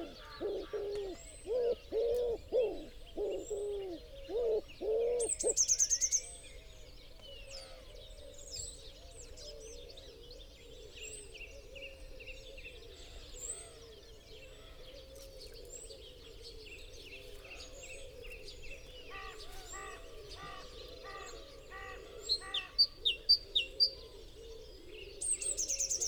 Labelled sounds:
Great Tit (Parus major)
- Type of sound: song